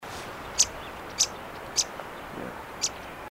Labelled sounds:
Paddyfield Pipit (Anthus rufulus)
- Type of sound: flight call
- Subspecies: rufulus
- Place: Mo Chuu, Phunaka, Bhutan
- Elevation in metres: 1200
- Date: 2012-11-07 08:30
- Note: Two birds seen in paddy field stubble, call given in flight as both flew off farther into the paddy